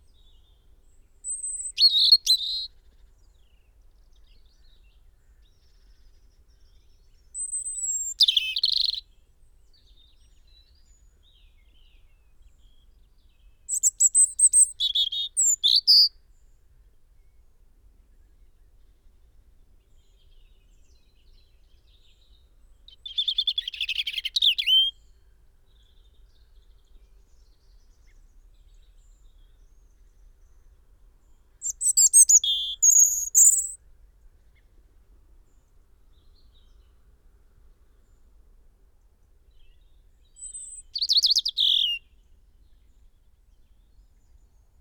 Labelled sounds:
European Robin (Erithacus rubecula)
- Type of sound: song